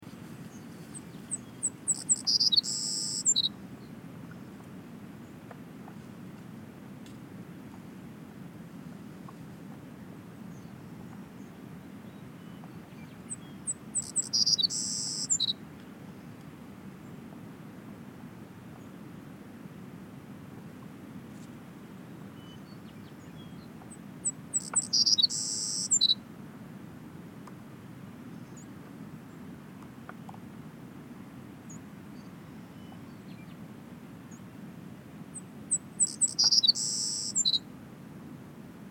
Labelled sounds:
Savannah Sparrow (Passerculus sandwichensis)
- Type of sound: song
- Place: Revelstoke, Columbia-Shuswap, British Columbia, Canada
- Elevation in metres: 440
- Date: 2016-06-22 07:30